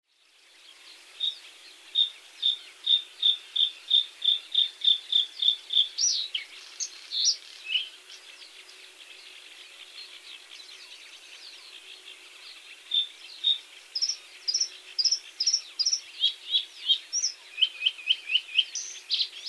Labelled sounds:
Bluethroat (Luscinia svecica)
- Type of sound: song
- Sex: male
- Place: Hornborgasjön, Västra Götaland, Sweden
- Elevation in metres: 120
- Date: 1975-06-16 00:00